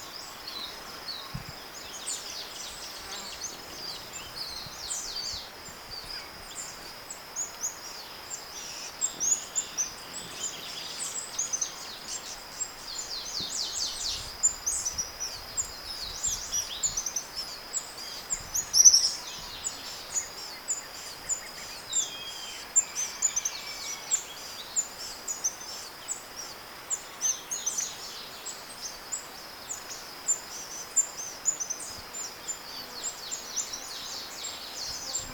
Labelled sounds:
Tropical Kingbird (Tyrannus melancholicus)
- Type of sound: song